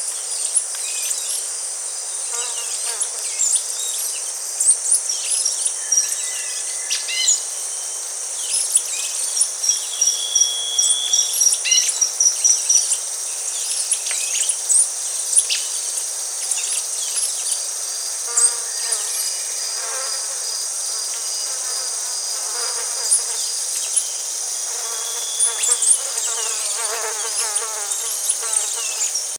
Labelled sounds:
Orange-bellied Euphonia (Euphonia xanthogaster)
- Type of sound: song